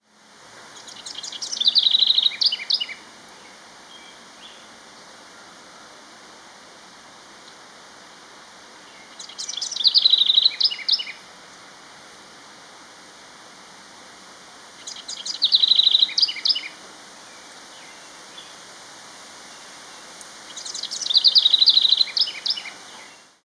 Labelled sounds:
House Wren (Troglodytes aedon)
- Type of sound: aberrant, song
- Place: Salford Township (near Telford), Montgomery County, Pennsylvania, United States
- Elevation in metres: 90
- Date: 2019-06-09 11:30